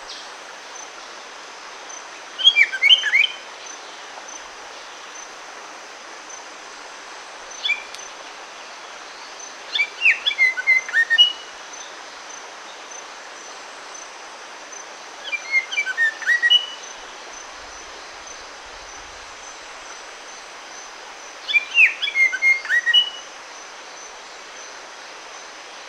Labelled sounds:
Spotted Fantail (Rhipidura perlata)
- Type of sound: song
- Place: SAFE project, Sabah, Borneo, Malaysia
- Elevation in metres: 400